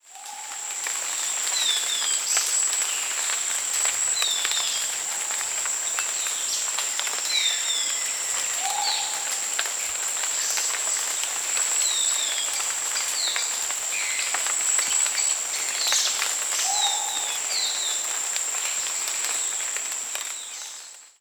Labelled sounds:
Long-winged Antwren (Myrmotherula longipennis)
- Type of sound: call
- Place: Kourou, Roche-Corail, French Guiana
- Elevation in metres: 60
- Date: 2019-11-21 14:00